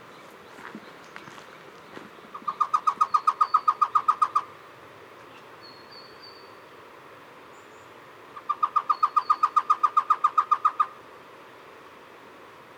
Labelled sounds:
Yellow-throated Honeyeater (Nesoptilotis flavicollis)